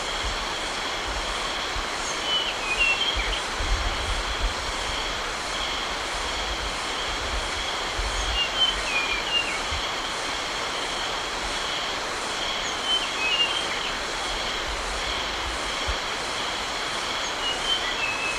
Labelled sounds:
Sulawesi Blue Flycatcher (Cyornis omissus)
- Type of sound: song